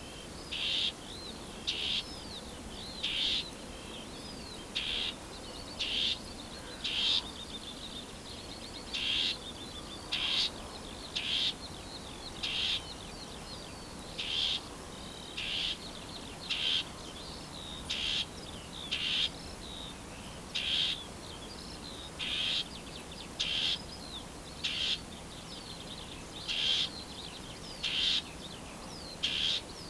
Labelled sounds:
Common Whitethroat (Curruca communis)
- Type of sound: alarm call